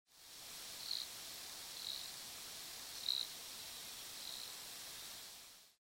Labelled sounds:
Silver Teal (Spatula versicolor)
- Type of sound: de Mayo, provincia Buenos Aires ? Call
- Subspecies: versicolor
- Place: Puente Barral (Arroyo Saladillo), Argentina
- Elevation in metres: 25